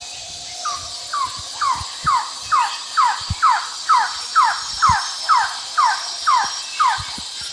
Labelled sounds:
Red-naped Trogon (Harpactes kasumba)
- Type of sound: song
- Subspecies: impavidus
- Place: Danum Valley Field Centre, Danum Valley, Sabah, Borneo, Malaysia
- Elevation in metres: 600
- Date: 2009-07-18 11:00